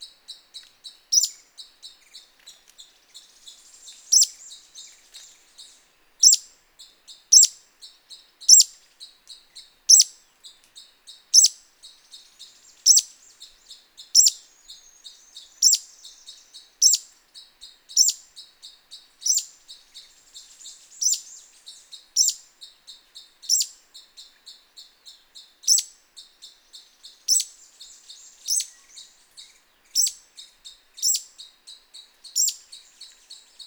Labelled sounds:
Inca Flycatcher (Leptopogon taczanowskii)
- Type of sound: call